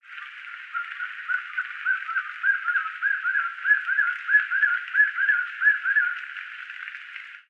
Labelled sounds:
Lyre-tailed Nightjar (Uropsalis lyra)
- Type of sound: song
- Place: Manu Andean Slope, Cuzco 1000 -, Peru
- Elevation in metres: 3500
- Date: 2009-07-30 17:45